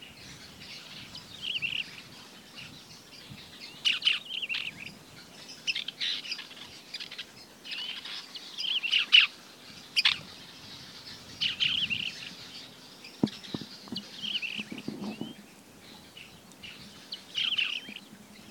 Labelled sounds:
South African Cliff Swallow (Petrochelidon spilodera)
- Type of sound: call